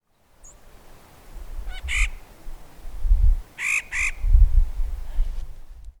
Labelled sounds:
Clark's Nutcracker (Nucifraga columbiana)
- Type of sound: call
- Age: adult
- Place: Island Lake, Elko County, Nevada, United States
- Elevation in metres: 2900
- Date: 2018-07-28 9:00
- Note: natural vocalization of a group of three birds, only one called